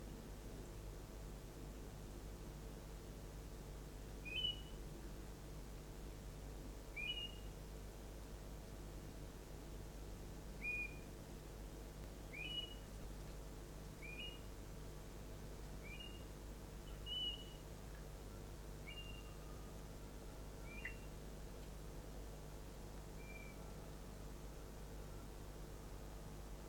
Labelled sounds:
European Golden Plover (Pluvialis apricaria)
- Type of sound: nocturnal flight call
- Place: Moeskroen, Henegouwen, Waals Gewest, Belgium
- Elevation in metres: 40
- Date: 2020-11-20 00:00